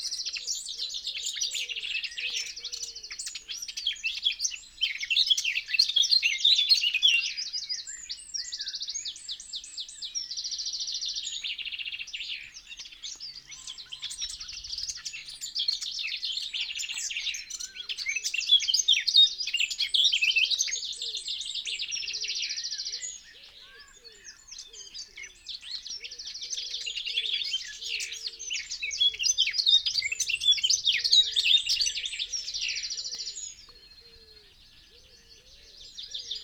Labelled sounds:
Eurasian Blackcap (Sylvia atricapilla)
- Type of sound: song